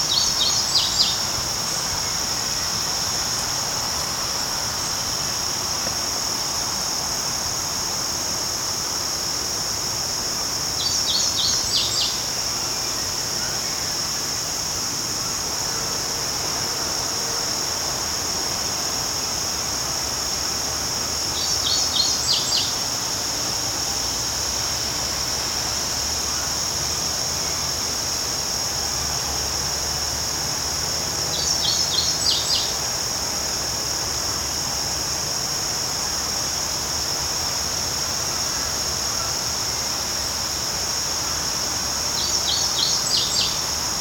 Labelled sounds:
Indigo Bunting (Passerina cyanea)
- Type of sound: subsong